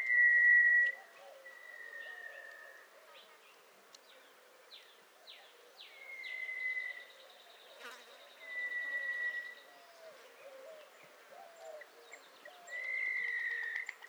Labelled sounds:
Montezuma Quail (Cyrtonyx montezumae)
- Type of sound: duet